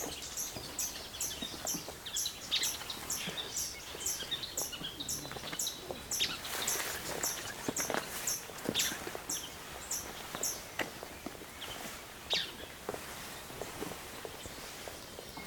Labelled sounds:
Belted Flycatcher (Xenotriccus callizonus)
- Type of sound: call
- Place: Pantin, Alta Verapaz, Guatemala
- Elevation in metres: 1700
- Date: 2016-12-24 06:37